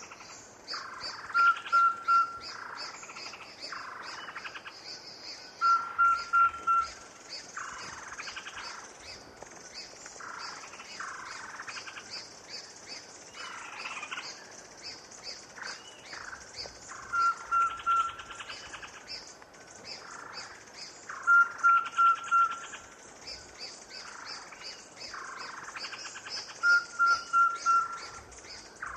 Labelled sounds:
Central American Pygmy Owl (Glaucidium griseiceps)
- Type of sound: song